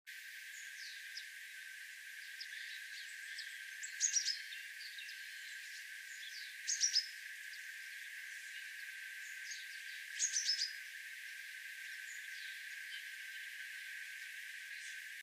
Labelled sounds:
Eurasian Blue Tit (Cyanistes caeruleus)
- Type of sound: call
- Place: parque del alamillo, sevilla, andalucía, Spain
- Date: 2015-10-06